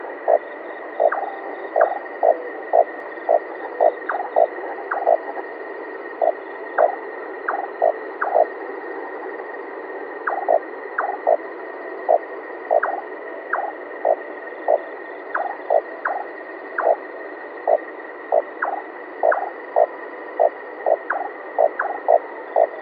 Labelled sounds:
Large-tailed Nightjar (Caprimulgus macrurus)
- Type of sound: call, song
- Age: adult
- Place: Potasali, India
- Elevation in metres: 110
- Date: 2024-02-13 18:00
- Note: in foreground one bird calling, in background one bird singing